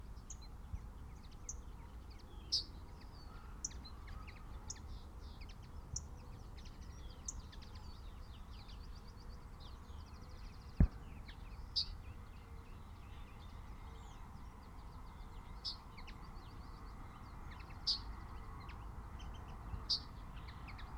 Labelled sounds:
Yellowhammer (Emberiza citrinella)
- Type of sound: call
- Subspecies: citrinella
- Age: adult
- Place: Ryedale District, (near Helperthorpe), North Yorkshire, England, United Kingdom
- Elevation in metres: 90
- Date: 2021-05-21 07:21
- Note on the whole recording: Yellowhammer call ... pre-amped mini jack mics in SASS to Zoom H5 ... unattended extended recording ... time edited ... background noise